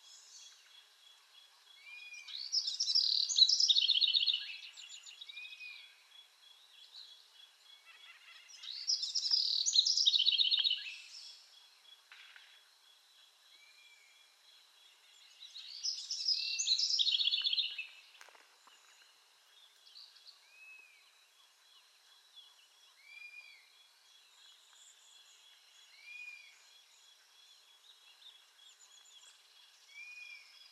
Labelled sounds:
House Wren (Troglodytes aedon)
- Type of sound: song